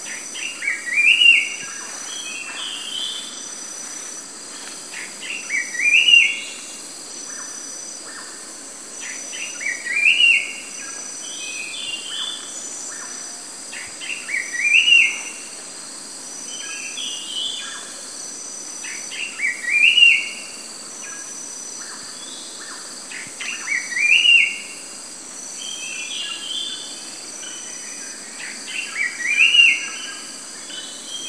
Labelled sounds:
White-chested Babbler (Pellorneum rostratum)
- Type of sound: song